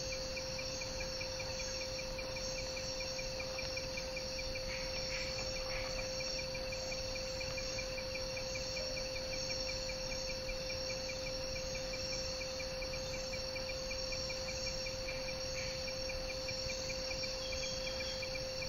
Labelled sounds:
Osteocephalus oophagus